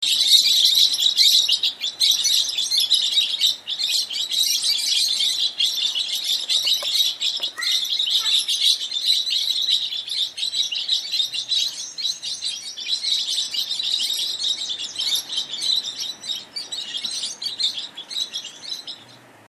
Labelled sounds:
Mexican Parrotlet (Forpus cyanopygius)
- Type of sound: song
- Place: San Francisco, Nayarit, Mexico
- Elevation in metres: 10
- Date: 1998-03-13